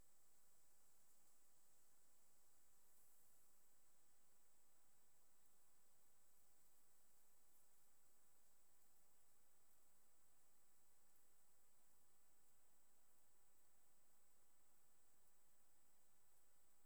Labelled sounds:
Speckled Bush-cricket (Leptophyes punctatissima)
- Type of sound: calling song
- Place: Plasmolen, Netherlands
- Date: 2020-10-26 21:27